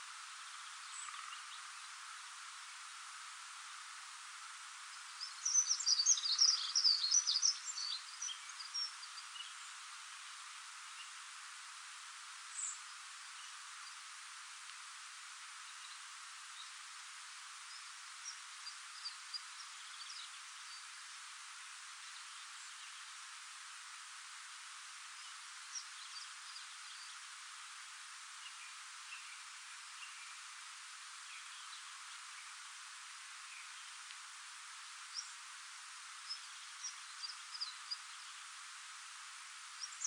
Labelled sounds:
Dunnock (Prunella modularis)
- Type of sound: song